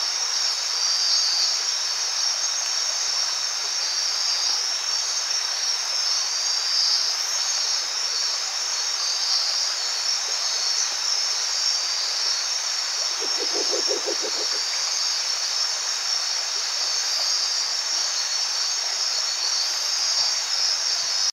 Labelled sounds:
Spectacled Owl (Pulsatrix perspicillata)
- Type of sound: song